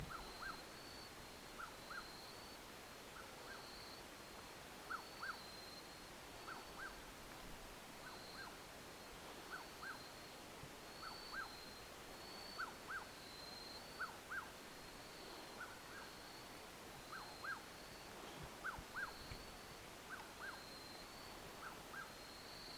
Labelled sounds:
Freckled Nightjar (Caprimulgus tristigma)
- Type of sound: song
- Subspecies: lentiginosus
- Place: Khomas Region, Namibia
- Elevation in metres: 1900
- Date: 2016-11-15 21:15